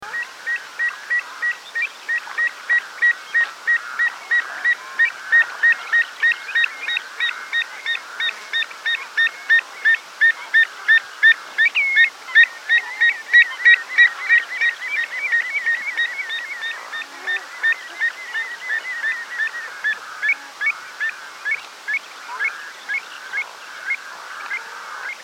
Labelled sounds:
Pied Avocet (Recurvirostra avosetta)
- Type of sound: call
- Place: Bayankhongor, Mongolia
- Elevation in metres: 1300
- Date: 2017-05-29 04:39